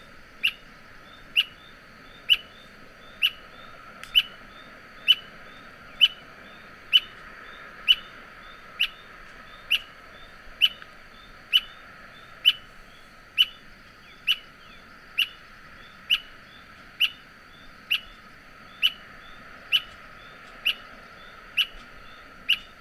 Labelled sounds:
Brasilia Tapaculo (Scytalopus novacapitalis)
- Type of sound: song